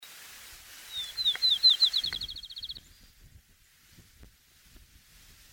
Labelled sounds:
Field Sparrow (Spizella pusilla)
- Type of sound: song
- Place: Stony Creek Metropark, Macomb County, Michigan, United States
- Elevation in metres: 240
- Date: 2016-04-19 11:00